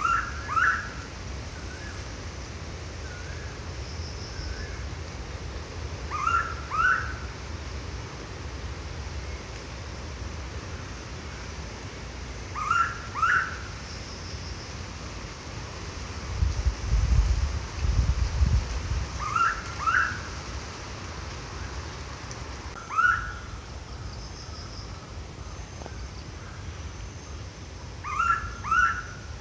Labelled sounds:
Mangrove Pitta (Pitta megarhyncha)
- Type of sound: call